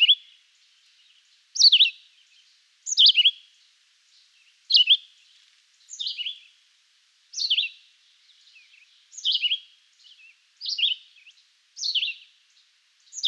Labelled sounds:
Philadelphia Vireo (Vireo philadelphicus)
- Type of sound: song